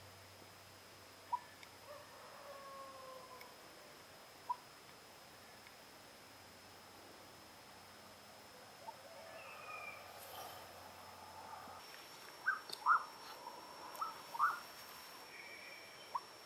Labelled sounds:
Pauraque (Nyctidromus albicollis)
- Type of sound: call, song
- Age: adult
- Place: Cristianópolis, Fazenda Marco Polo - Goiás, Brazil
- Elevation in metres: 800
- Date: 2022-07-09 5:58